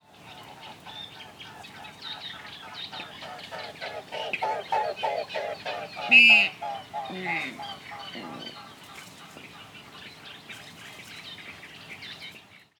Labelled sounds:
Mute Swan (Cygnus olor)
- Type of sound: Wing noise
- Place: Point d'observation ornithologique (near Arles), Bouches-du-Rhône, Provence-Alpes-Côte d'Azur, France
- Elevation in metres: 0
- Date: 2021-05-29 10:00